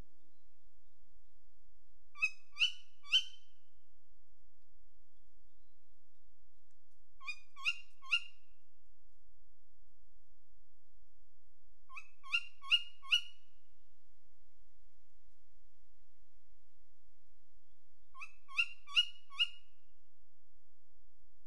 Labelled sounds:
Tawny Owl (Strix aluco)
- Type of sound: call